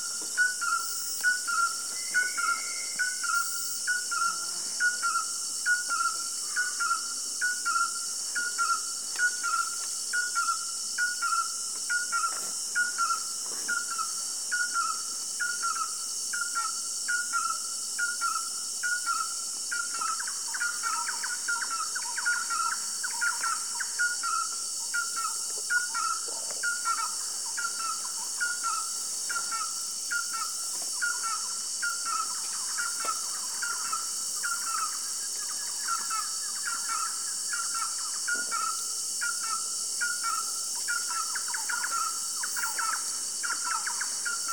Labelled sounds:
Chestnut-headed Crake (Rufirallus castaneiceps)
- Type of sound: song